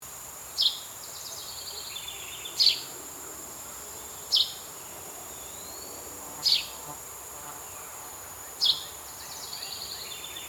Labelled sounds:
Eurasian Tree Sparrow (Passer montanus)
- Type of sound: song
- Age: adult
- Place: Tama (near Burlington), Des Moines, Iowa, United States
- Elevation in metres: 220
- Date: 2022-07-23 07:00
- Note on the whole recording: about 10m away in deciduous forest